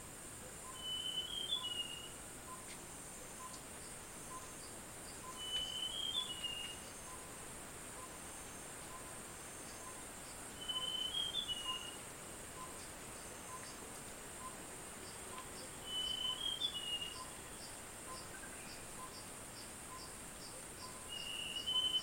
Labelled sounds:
Grey-throated Tit-Flycatcher (Myioparus griseigularis)
- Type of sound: song